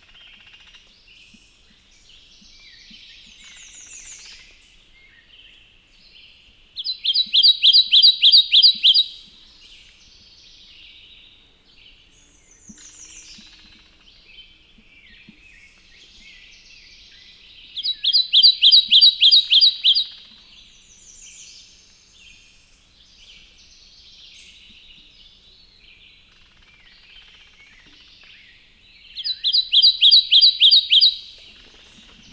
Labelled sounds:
Kentucky Warbler (Geothlypis formosa)
- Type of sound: song